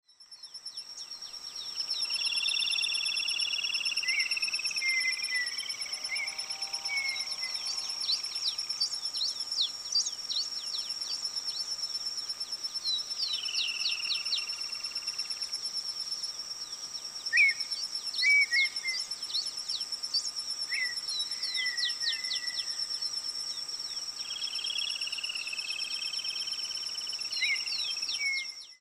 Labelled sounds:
Red-and-white Crake (Laterallus leucopyrrhus)
- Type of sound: song
- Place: Bom Jardim da Serra, Bom Jardim da Serra, Santa Catarina, Brazil
- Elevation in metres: 1400
- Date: 2014-11-20 18:30
- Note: The birds responded to L. melanophaius playback